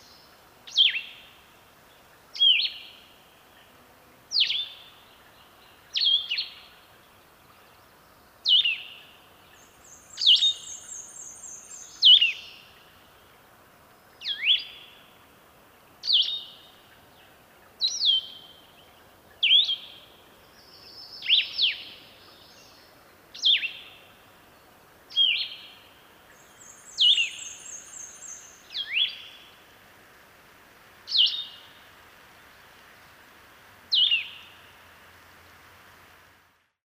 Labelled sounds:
Blue-headed Vireo (Vireo solitarius)
- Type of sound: song